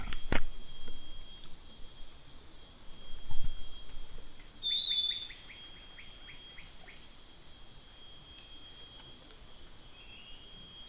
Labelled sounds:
Bornean Black-capped Babbler (Pellorneum capistratoides)
- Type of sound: call
- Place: Jalan Mungkom, Brunei
- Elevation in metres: 20
- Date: 2019-03-26 15:00